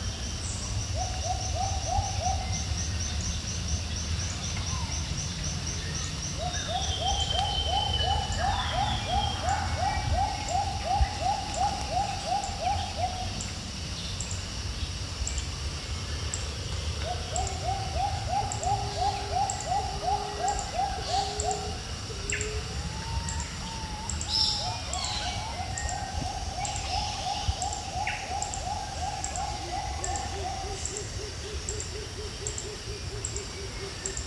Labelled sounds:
Pacific Emerald Dove (Chalcophaps longirostris)
- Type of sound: song